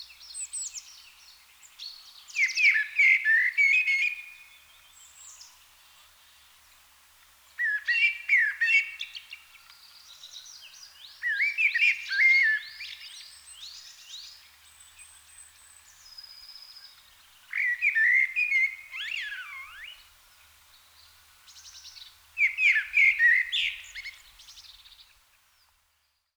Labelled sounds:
Common Blackbird (Turdus merula)
- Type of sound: song